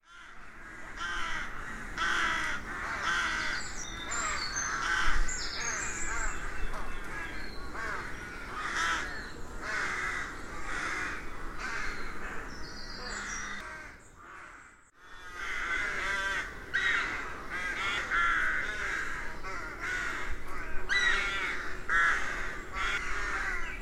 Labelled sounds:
Rook (Corvus frugilegus)
- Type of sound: call
- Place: Crawfordsburn, North Down, Northern Ireland, United Kingdom
- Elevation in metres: 40
- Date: 2015-03-22 08:00
- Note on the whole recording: A selection of calls made by Rooks at a rookery. The birds' activity was relaxed and they were oblivious to my presence below them. In my experience, Rooks are normally intolerant of people near a breeding site and if disturbed will immediately move away or circle overhead, calling loudly and profusely. The rookery where the recording was made is beside a public path and, so long as walkers do not leave the path, the Rooks ignore passers-by. The range (in pitch) and diversity of vocabulary is fascinating. Much more so than Hooded and Carrion Crows, Rooks are known to have versatile voices. In Witherby's 'The Handbook of British Birds' (1940) the range in pitch of Rook's calls is stated to embrace a vocal range that is both 'somewhat lower to much higher' than Carrion and Hooded Crow. Although the bird's notes cover many activities (such as intimate calls between pairs, feeding calls and sotto voce 'song'), the selection of sounds on the clip all relate to fairly harmonious life at a breeding colony. Nonetheless, it is possible to distinguish distinct types of notes. One example is a fast and sharp gull-like call (also reminiscent of Osprey) after 0:16 (note that the 'gull cry' comes closer to the seventeenth second) with five further utterances coming in the few seconds after 0:20. Another distinct 'double-note' (with almost a croaking frog quality) can be heard at 0:33, 0:36, 0:46 and 0:51. Note that the overall recording has been edited from a total of about 15 minutes, within which the 'gull cry' and, separately, the 'frog croak' were concentrated. Rook's standard caw can, at times, be heard to vary slightly. At 0:02 and 0:03 the caw is closer to two syllables [ka-aah] than the more monosyllabic caws audible at, for example, 0:08. A Wren sings occasionally in the background, such as 0:03 and 0:12 and a Coal Tit sings at 0:30, 0:36 and 0:43